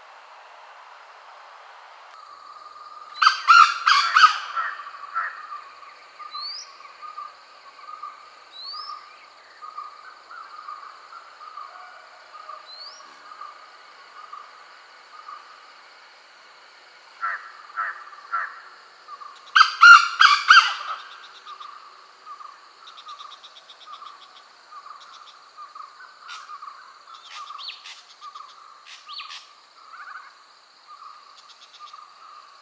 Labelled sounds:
Grey Junglefowl (Gallus sonneratii)
- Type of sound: song